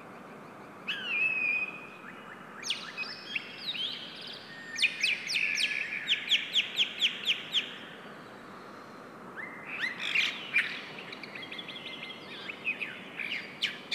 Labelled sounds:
Chinese Blackbird (Turdus mandarinus)